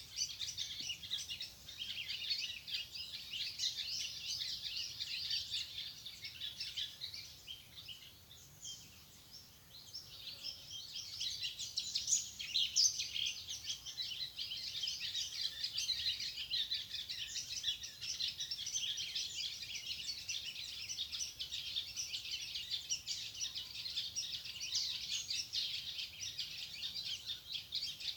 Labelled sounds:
Bar-breasted Honeyeater (Ramsayornis fasciatus)
- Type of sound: song